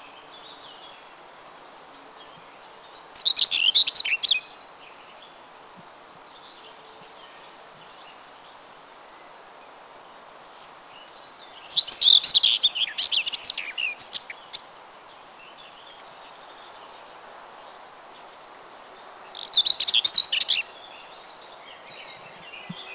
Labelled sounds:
Common Whitethroat (Sylvia communis)
- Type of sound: song